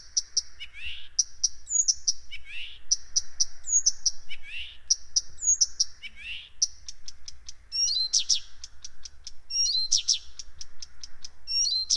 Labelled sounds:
Blyth's Reed Warbler (Acrocephalus dumetorum)